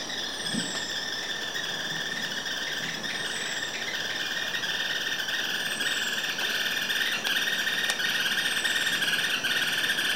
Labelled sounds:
Plain-brown Woodcreeper (Dendrocincla fuliginosa)
- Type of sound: song